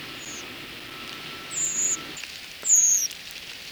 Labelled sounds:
Redwing (Turdus iliacus)
- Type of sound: flight call
- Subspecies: coburni
- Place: Arrondissement de Quimper (near Plogoff), Finistere, Brittany, France
- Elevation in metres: 50
- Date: 2024-04-03 08:30